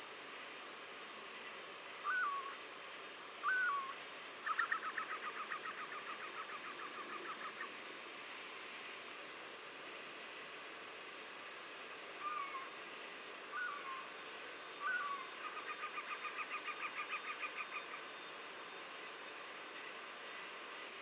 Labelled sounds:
Great Spotted Cuckoo (Clamator glandarius)
- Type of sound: nocturnal flight call
- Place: Plaça Vila VNG - Catalunya, Spain
- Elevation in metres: 20
- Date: 2021-04-15 00:12
- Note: NocMig in the Catalan Coast. ‘Wails & chuckle’ series